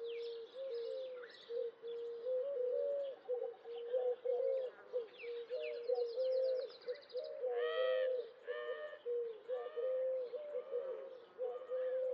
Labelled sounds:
Eurasian Collared Dove (Streptopelia decaocto)